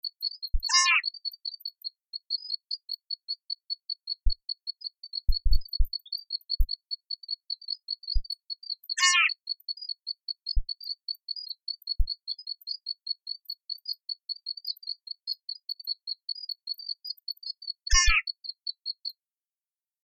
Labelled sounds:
Black-vented Oriole (Icterus wagleri)
- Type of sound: call
- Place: San Augustin Etla, camino al bosque, Mexico
- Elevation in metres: 1900
- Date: 2010-06-14
- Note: atipic call